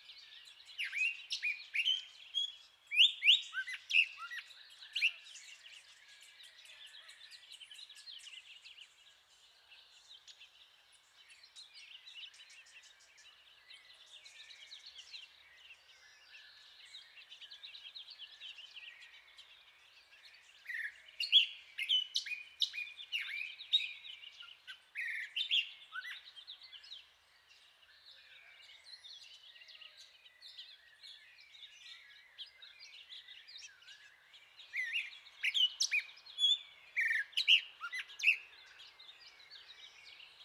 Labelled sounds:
Curve-billed Thrasher (Toxostoma curvirostre)
- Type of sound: song